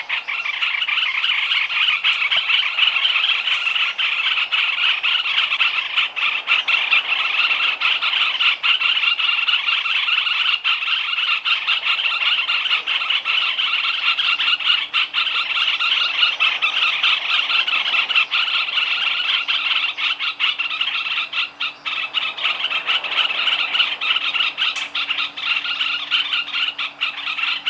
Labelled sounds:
Olive-winged Bulbul (Pycnonotus plumosus)
- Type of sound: alarm call
- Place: Penang Island (near Balik Pulau), Pulau Pinang, Malaysia
- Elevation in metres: 40
- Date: 2020-02-11 11:00
- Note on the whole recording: 2 birds exiting, probably for some 'pedal' predator near the nest/youngs, dense bushes between the road and sea (photos, video), the same as XC566265 (difference in the number of exiting birds)